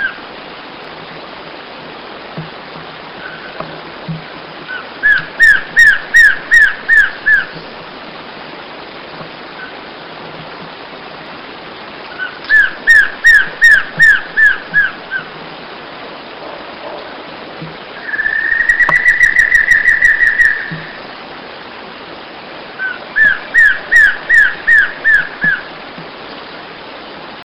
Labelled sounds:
White-bearded Antshrike (Biatas nigropectus)
- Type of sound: song